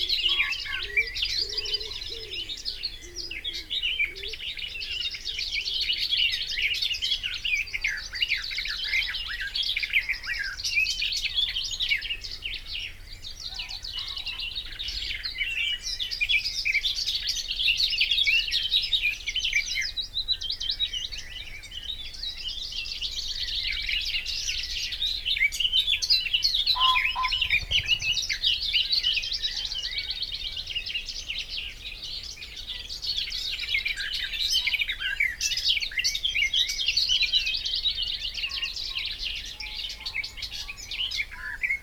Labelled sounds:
Garden Warbler (Sylvia borin)
- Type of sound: song